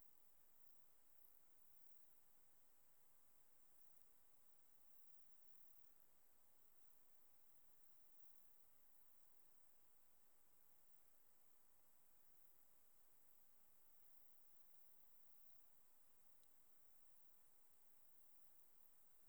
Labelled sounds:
Iberian Bush-cricket (Platycleis iberica)
- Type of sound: calling song